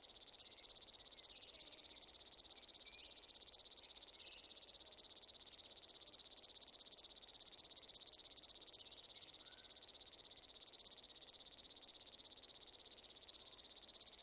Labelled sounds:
River Warbler (Locustella fluviatilis)
- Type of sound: song